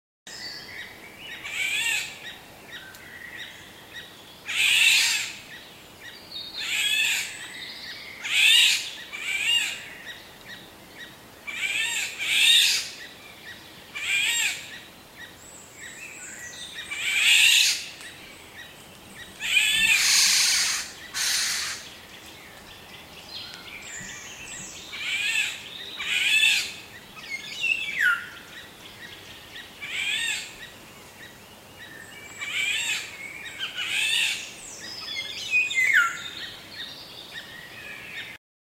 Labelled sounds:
Eurasian Golden Oriole (Oriolus oriolus)
- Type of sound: begging call, call, song
- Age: juvenile
- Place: Saarpfalz Kreis (near Gersheim), Moselle, Saarland, Germany
- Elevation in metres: 340
- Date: 2017-06-20 10:25
- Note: Birds seen in treetops. Family: Screech series of two ad., short song; persistent woodpecker-like begging calls of two juv.; adult male carries food